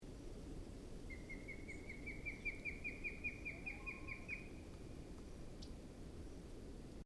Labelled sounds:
Western Osprey (Pandion haliaetus)
- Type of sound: alarm call
- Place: Seney National Wildlife Refuge (near Germfask), Schoolcraft County, Michigan, United States
- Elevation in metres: 220
- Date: 2018-08-14 10:00